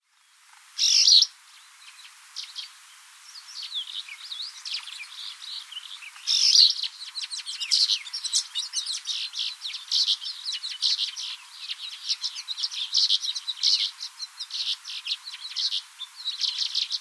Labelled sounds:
Brimstone Canary (Crithagra sulphurata)
- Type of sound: call, song
- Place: Bathurst, Eastern Cape, South Africa
- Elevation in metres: 240
- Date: 2016-07-05 08:04
- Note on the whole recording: Interaction between 3 (or more) birds